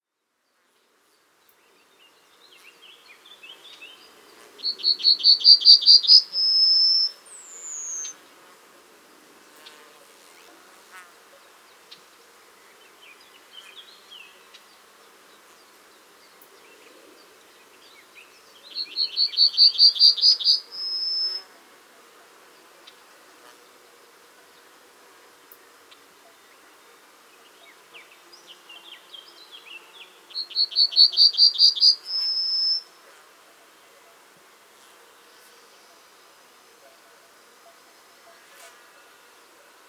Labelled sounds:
Yellowhammer (Emberiza citrinella)
- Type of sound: song
- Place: Branchetto, Lessinia, Verona, Veneto, Italy
- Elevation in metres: 1500
- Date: 2015-07-01 09:00